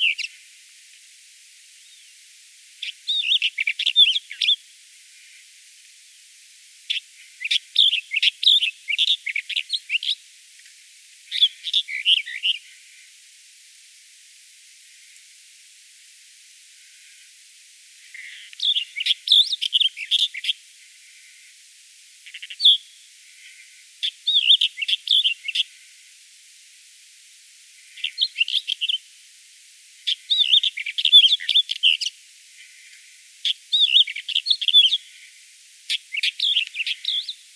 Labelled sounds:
Black Wheatear (Oenanthe leucura)
- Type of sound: song